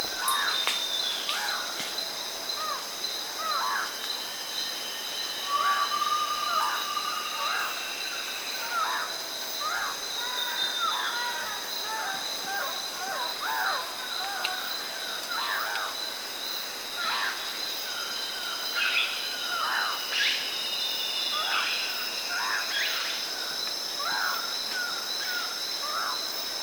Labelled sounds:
White-shouldered Antshrike (Thamnophilus aethiops)
- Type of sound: call, subsong
- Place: Ixiamas (near Alto Madidi), Iturralde, Departamento de La Paz, Bolivia
- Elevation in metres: 280
- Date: 2021-10-26 08:12
- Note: A family with just White-shouldered Antshrikes making very odd sounds